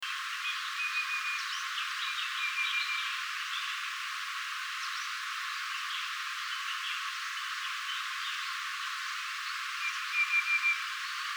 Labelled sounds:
Rufous-capped Babbler (Cyanoderma ruficeps)
- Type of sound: song
- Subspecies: davidi
- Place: Yunyangshan, Chaling County, Zhuzhou, Hunan Province, China
- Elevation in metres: 170
- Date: 2014-05-06 07:30